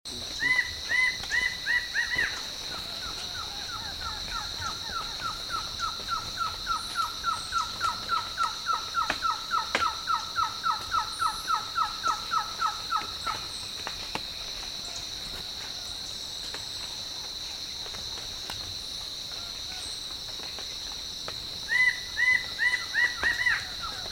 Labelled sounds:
Mouse-colored Antshrike (Thamnophilus murinus)
- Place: PNN Chiribiquete, cunaré- Amú, Colombia
- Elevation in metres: 350
- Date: 2001-01-02